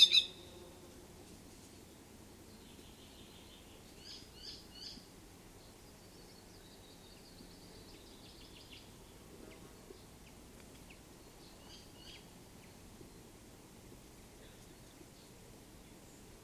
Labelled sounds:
Barred Warbler (Curruca nisoria)
- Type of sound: song